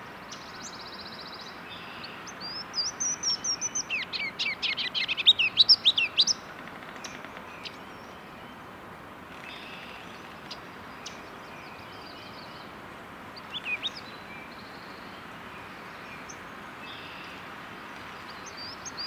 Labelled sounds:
Ruby-crowned Kinglet (Corthylio calendula)
- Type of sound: song